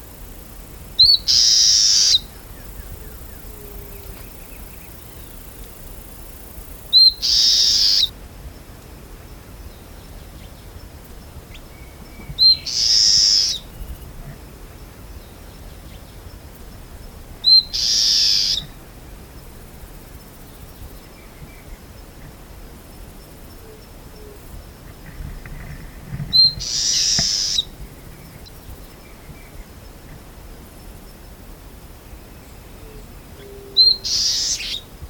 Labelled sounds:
Ochre-rumped Antbird (Drymophila ochropyga)
- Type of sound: song